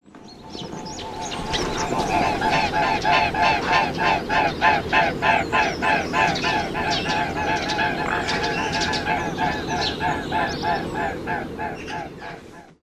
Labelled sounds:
Mute Swan (Cygnus olor)
- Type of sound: flight call
- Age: adult
- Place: Nävekvarn, Nyköping Municipality, Södermanlands län, Sweden
- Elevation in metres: 40
- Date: 2020-04-10 05:00
- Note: The flap wing sound from two birds passing in flight ahead